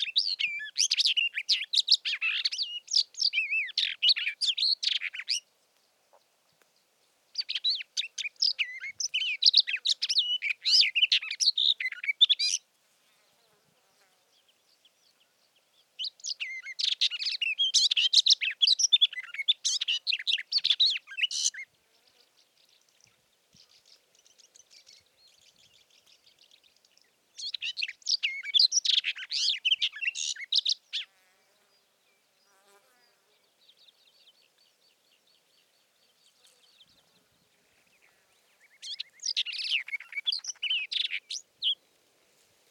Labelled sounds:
Barred Warbler (Curruca nisoria)
- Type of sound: song